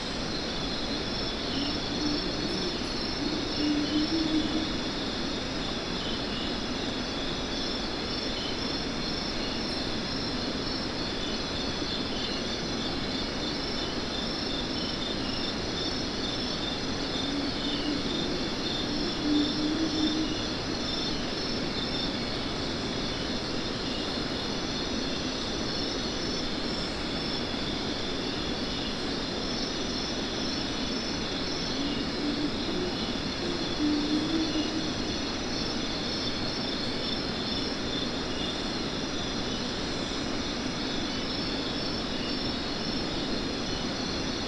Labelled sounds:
Nocturnal Curassow (Nothocrax urumutum)
- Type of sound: song